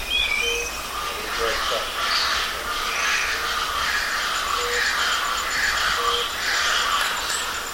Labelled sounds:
Blue Ground Dove (Claravis pretiosa)
- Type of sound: song
- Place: Lago Lindo, San Martin, Peru
- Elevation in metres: 650
- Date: 2014-05-21 07:30